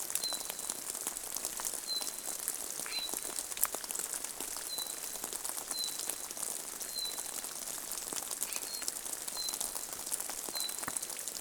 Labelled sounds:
Common Chaffinch (Fringilla coelebs)
- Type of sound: call